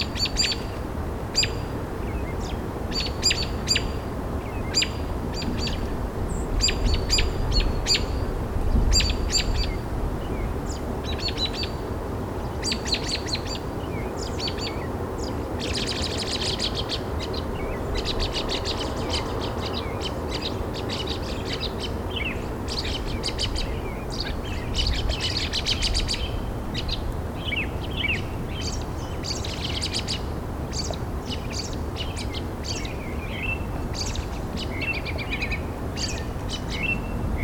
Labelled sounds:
American Robin (Turdus migratorius)
- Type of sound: call